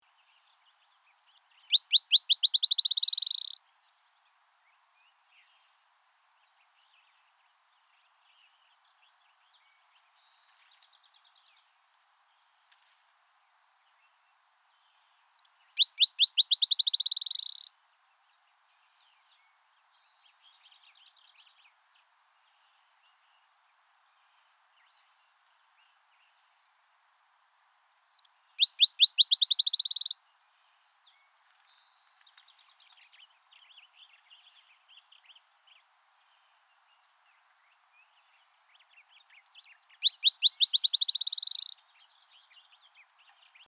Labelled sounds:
Black-chinned Sparrow (Spizella atrogularis)
- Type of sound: song
- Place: Guadalupe Mountains National Park, Culberson Co., Texas, United States
- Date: 2009-05-15 10:45